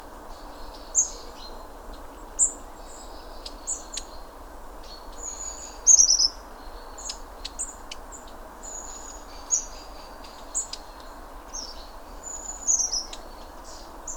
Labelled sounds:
Long-tailed Tit (Aegithalos caudatus)
- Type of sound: call
- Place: Notre-Dame-des-Landes, Loire-Atlantique, Pays de la Loire, France
- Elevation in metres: 60
- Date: 2016-11-03 08:30